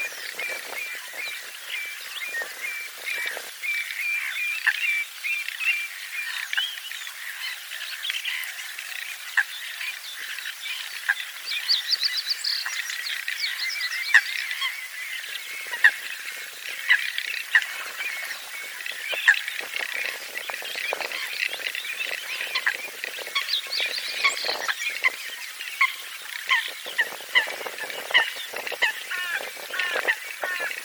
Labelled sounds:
Garganey (Spatula querquedula)
- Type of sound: song